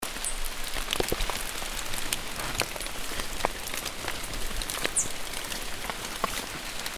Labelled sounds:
Fulvous-headed Brushfinch (Atlapetes fulviceps)
- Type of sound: call
- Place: Abajo de Aguada del Tigre, PN Calilegua, Jujuy, Argentina
- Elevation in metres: 1300
- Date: 2013-01-25